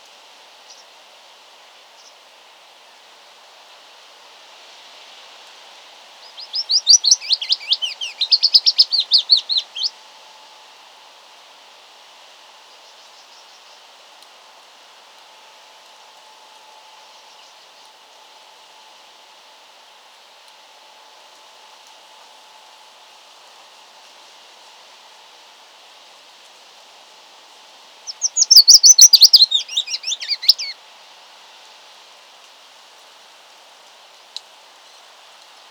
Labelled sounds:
Willow Warbler (Phylloscopus trochilus)
- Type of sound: song